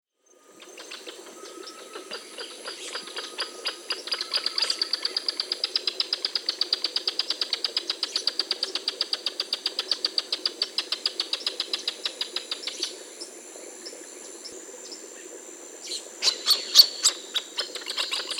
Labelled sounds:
Northern Jacana (Jacana spinosa)
- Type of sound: call
- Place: Esquinas lodge, Piedras Blancas NP, Puntarenas, Costa Rica
- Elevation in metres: 100
- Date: 2010-03-19 17:35
- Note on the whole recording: (Background: Great Tinamou)